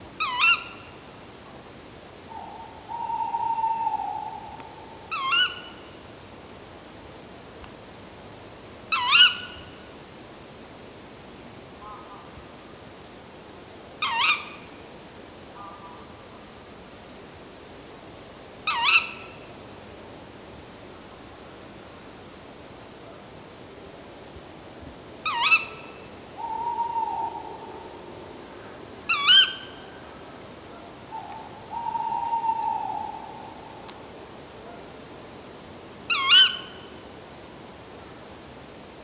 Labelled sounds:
Tawny Owl (Strix aluco)
- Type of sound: song
- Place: Arrondissement Antwerpen (near Kalmthout), Antwerp, Flanders, Belgium
- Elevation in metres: 20
- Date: 2022-01-26 22:00